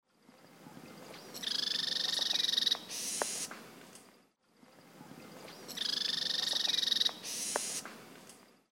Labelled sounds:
Scarlet-backed Woodpecker (Veniliornis callonotus)
- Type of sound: song
- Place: Casitas, Jambelí, El Oro, Ecuador
- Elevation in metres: 0
- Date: 2015-11-05 09:00